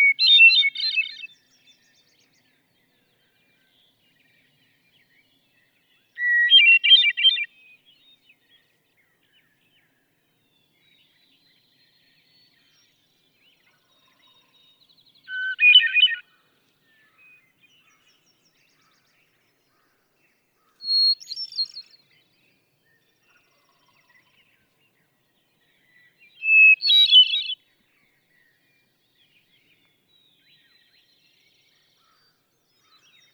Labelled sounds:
Hermit Thrush (Catharus guttatus)
- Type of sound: song